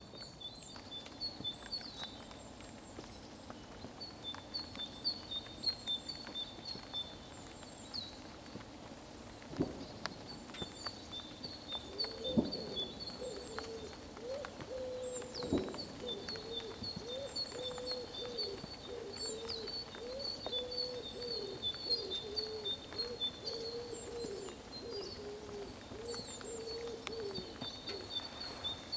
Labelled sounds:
Great Tit (Parus major)
- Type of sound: song
- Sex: male
- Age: adult
- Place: Tyresö, Haninge Municipality, Stockholms län, Sweden
- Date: 2023-03-23 14:30
- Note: Modified by high pass filter. Starts raining